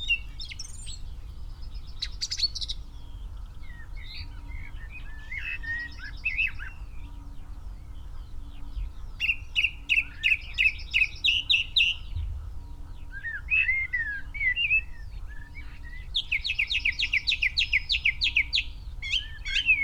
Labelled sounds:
Song Thrush (Turdus philomelos)
- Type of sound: song